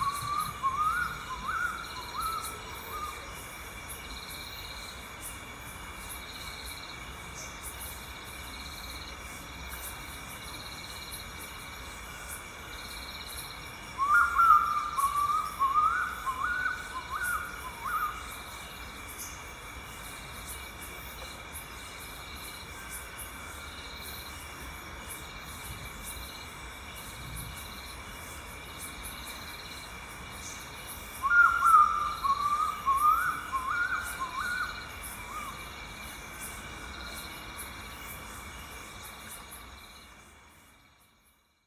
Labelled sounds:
Oriental Bay Owl (Phodilus badius)
- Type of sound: song